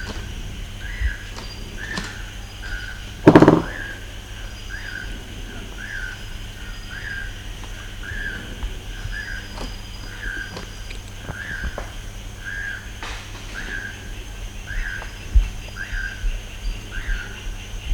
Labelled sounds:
Guayaquil Woodpecker (Campephilus gayaquilensis)
- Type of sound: song